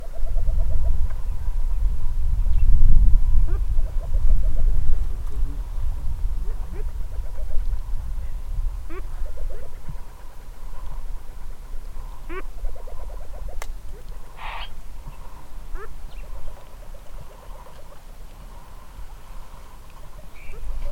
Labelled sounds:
Spotless Crake (Zapornia tabuensis)
- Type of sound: call
- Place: nr Lake Habbema, Snow Mountains, Papua, Indonesia
- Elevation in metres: 2800
- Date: 2017-10-12 11:00